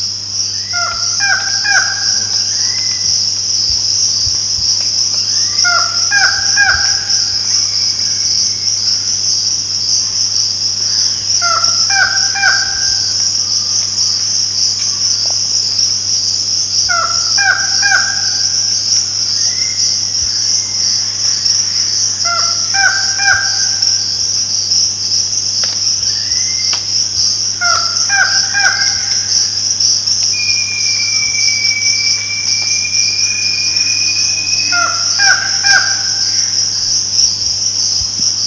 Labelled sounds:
Lined Forest Falcon (Micrastur gilvicollis)
- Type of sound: call
- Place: Cocha Cashu Biological Station, Manu National Park, Peru
- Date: 2001-10-02